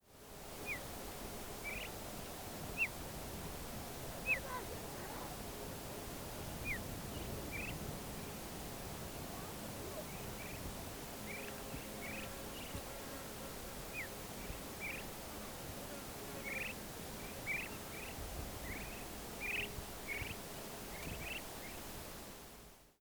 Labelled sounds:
Desert Lark (Ammomanes deserti)
- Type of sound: call
- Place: Guetar, Gafsa, Tunisia
- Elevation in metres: 190
- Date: 2016-02-19 10:05